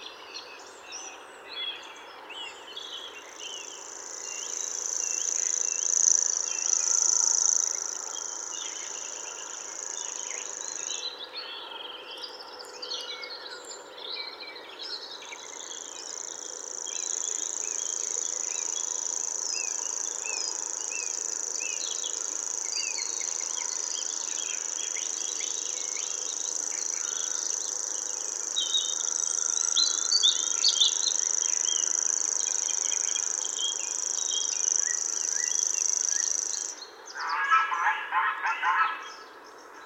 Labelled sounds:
Common Grasshopper Warbler (Locustella naevia)
- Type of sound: song